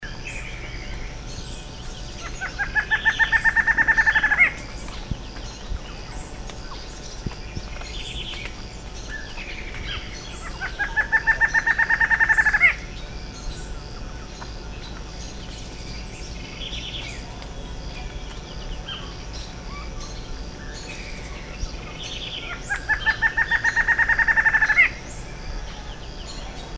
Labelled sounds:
Chestnut-backed Antshrike (Thamnophilus palliatus)
- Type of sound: song
- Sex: male
- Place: Itaituba, Para, Brazil
- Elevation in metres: 140
- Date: 2012-07-28 08:30